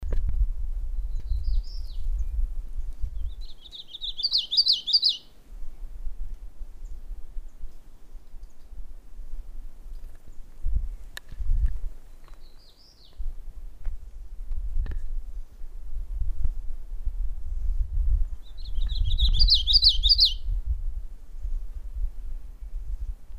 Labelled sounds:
Painted Whitestart (Myioborus pictus)
- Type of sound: song
- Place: Huachuca Canyon, Cochise County, Arizona, United States
- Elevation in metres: 1800
- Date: 2017-04-10 10:30
- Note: A bit loud; bird was very close and mic was set too sensitive